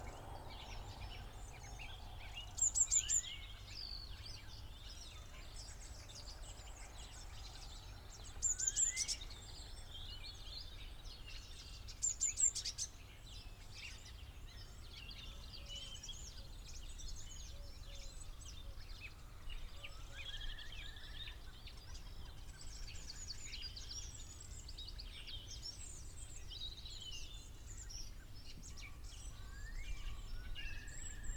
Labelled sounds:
Eurasian Blue Tit (Cyanistes caeruleus)
- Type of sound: call
- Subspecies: obscurus
- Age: adult
- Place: Ryedale District, (near Helperthorpe), North Yorkshire, England, United Kingdom
- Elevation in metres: 80
- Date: 2020-01-25 08:02
- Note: Blue tit call ... DPA 4060 ... Zoom H5 ... lavs clipped to twigs ... not filtered ... background noise